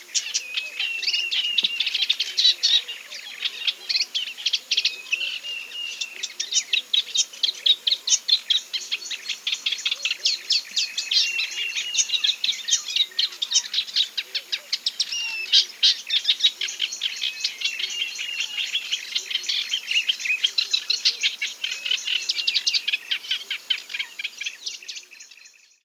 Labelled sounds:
African Reed Warbler (Acrocephalus baeticatus)
- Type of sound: song